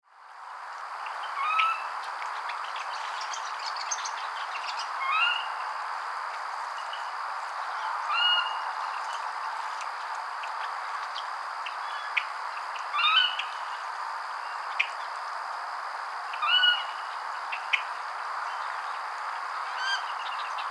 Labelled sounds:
Sora (Porzana carolina)
- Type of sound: call
- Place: Minnesota Valley NWR, Old Cedar Ave Bridge, Hennepin, Minnesota, United States
- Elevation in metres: 220
- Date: 2012-09-01 06:49
- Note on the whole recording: A variety of calls from several birds foraging on the surface vegetation at the border of typha marsh and open water. The main vocalizer in this track was hidden in the cattails and not observed, though there were several other individuals visible and making similar calls. Observed from an observation deck at the end of a wooden walkway through the marsh. There were a large number of Soras in the immediate vicinity (they were moving through in large numbers on migration). 5-10 birds were almost always foraging in sight and many more hidden in the cattails, which resulted in quite a few squabbles between individuals. Unfortunately, a fair amount of traffic noise from a nearby highway, though some low-frequency noise was filtered out